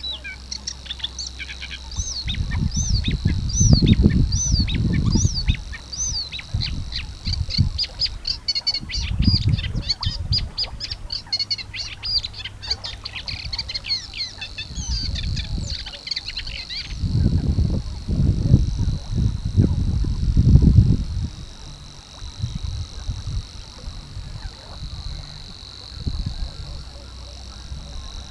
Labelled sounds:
Moustached Warbler (Acrocephalus melanopogon)
- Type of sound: song